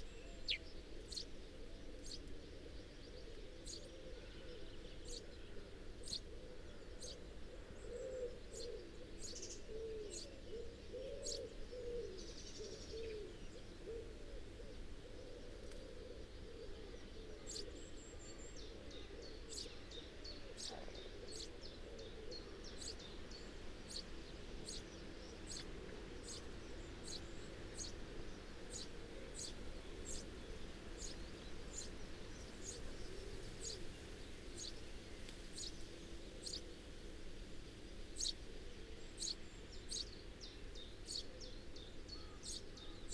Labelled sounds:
Eurasian Tree Sparrow (Passer montanus)
- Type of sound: call